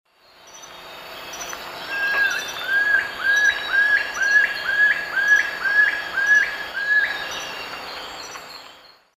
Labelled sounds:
Long-billed Woodcreeper (Nasica longirostris)
- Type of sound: song
- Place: Sucumbíos: Pañacocha, left (n) bank Río Napo, Ecuador
- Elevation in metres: 230